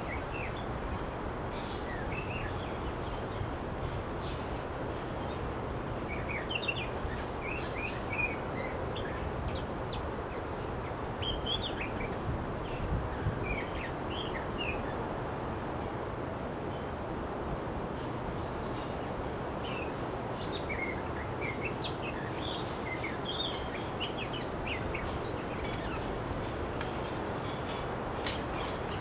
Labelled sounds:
Seychelles Warbler (Acrocephalus sechellensis)